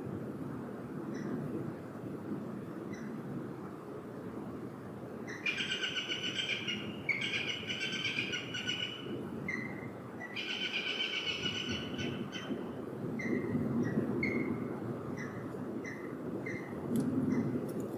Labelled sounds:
Grey-headed Woodpecker (Picus canus)